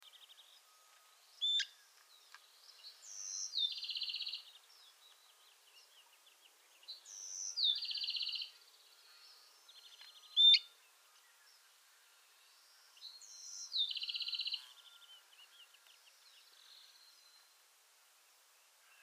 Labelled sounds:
Northern Beardless Tyrannulet (Camptostoma imberbe)
- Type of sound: call
- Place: San Bernardino National Wildlife Refuge, Cochise County, Arizona, United States
- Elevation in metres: 1100
- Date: 2020-03-07 08:19